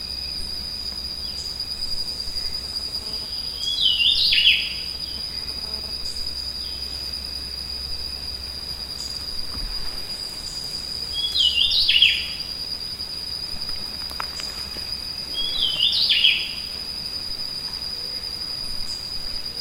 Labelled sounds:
Speckle-breasted Wren (Pheugopedius sclateri)
- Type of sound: long song